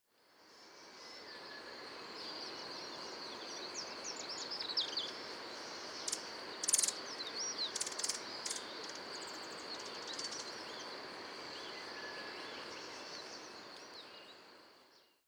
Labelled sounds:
White-shouldered Fairywren (Malurus alboscapulatus)
- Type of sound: call
- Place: Arfak Mountains, Vogelkop, Papua, Indonesia
- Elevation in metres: 1400
- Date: 2014-12-23 06:05
- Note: Rushing water in the background